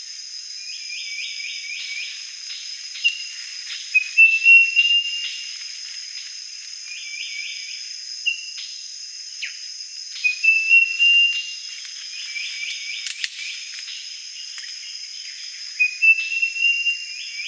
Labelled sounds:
Scaly-breasted Illadopsis (Illadopsis albipectus)
- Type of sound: song